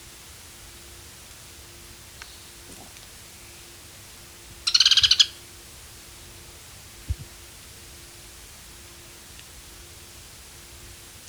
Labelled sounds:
Blackish-headed Spinetail (Synallaxis tithys)
- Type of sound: song